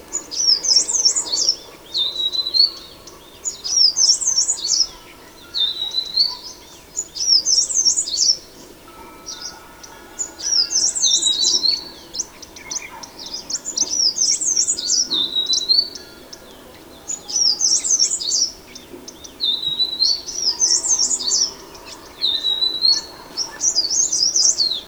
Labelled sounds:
Grey-hooded Warbler (Phylloscopus xanthoschistos)
- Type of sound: song